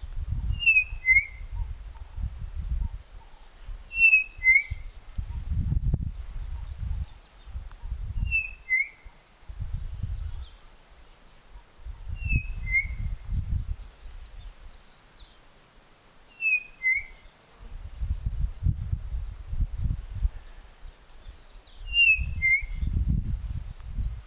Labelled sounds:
Bokmakierie (Telophorus zeylonus)
- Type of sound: call